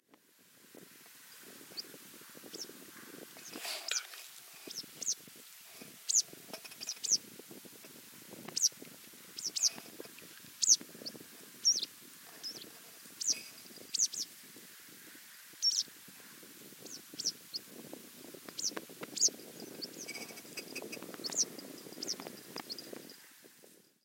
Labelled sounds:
Eastern Yellow Wagtail (Motacilla tschutschensis)
- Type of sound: call
- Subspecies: plexa
- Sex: female, male
- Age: adult
- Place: Taymylyr, Bulunsky District, Sakha Republic, Russian Federation
- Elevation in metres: 20
- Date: 2016-07-06 15:00
- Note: Calls from breeding pair. Female same individual as in XC676036